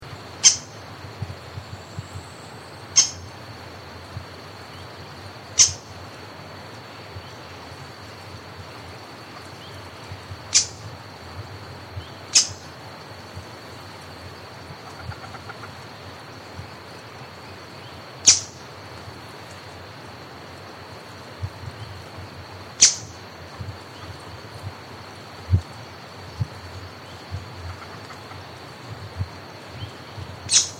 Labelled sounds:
Buff-browed Foliage-gleaner (Syndactyla rufosuperciliata)
- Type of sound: call
- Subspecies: oleaginea
- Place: Huayco, near Narvaez, Tarija, Bolivia
- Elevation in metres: 1750
- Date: 1992-03-12